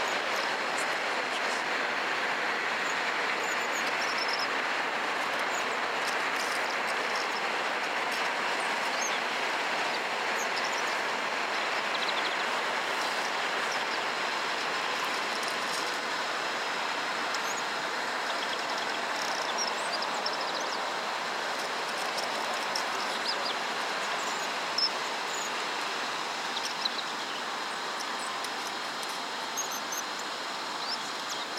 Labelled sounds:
Black Redstart (Phoenicurus ochruros)
- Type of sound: subsong